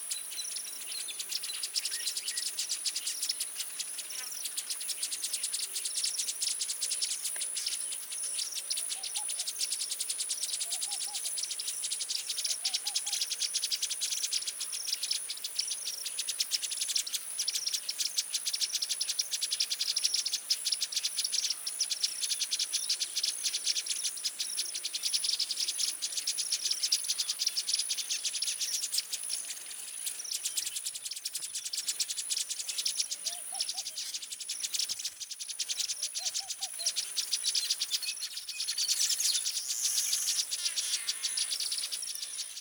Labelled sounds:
Bar-breasted Firefinch (Lagonosticta rufopicta)